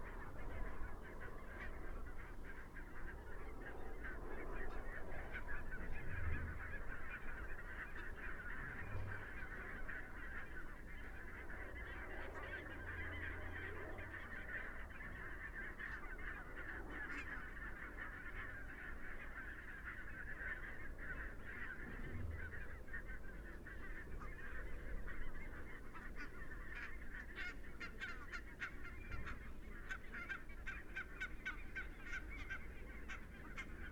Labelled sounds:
Barnacle Goose (Branta leucopsis)